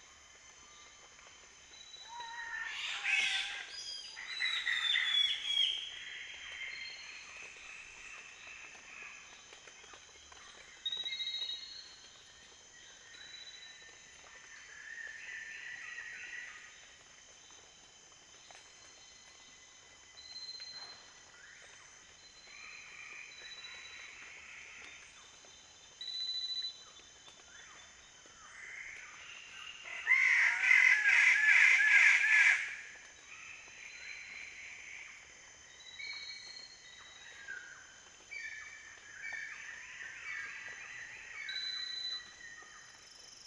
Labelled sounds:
Standardwing (Semioptera wallacii)
- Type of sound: song